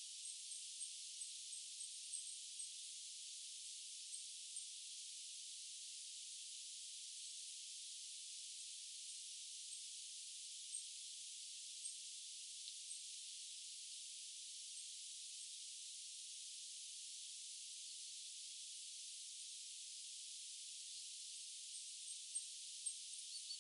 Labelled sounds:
Goldcrest (Regulus regulus)
- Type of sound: call